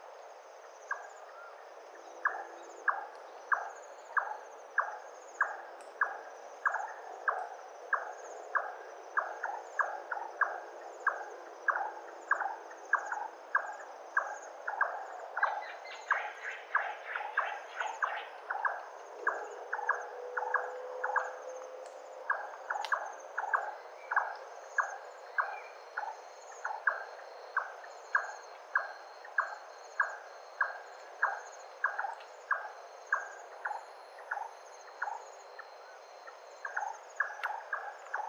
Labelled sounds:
Large-tailed Nightjar (Caprimulgus macrurus)
- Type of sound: song